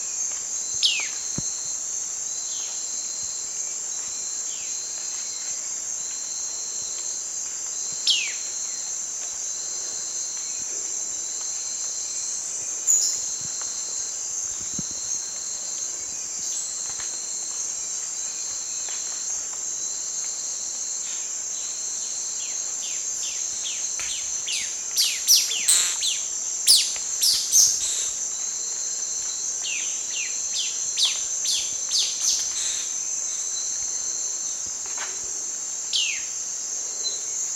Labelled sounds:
Golden-headed Manakin (Ceratopipra erythrocephala)
- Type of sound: call, song
- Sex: male
- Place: Itacoatiara, Itacoatiara, Amazonas, Brazil
- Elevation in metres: 20
- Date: 2018-05-29 07:30